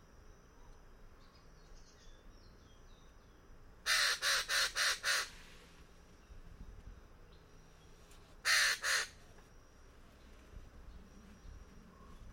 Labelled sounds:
Magnificent Bird-of-paradise (Diphyllodes magnificus)
- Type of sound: call